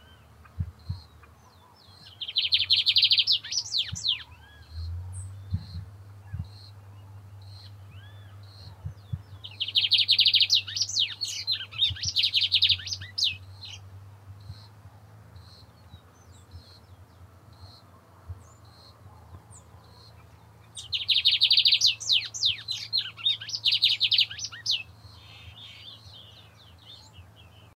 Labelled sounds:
Lined Seedeater (Sporophila lineola)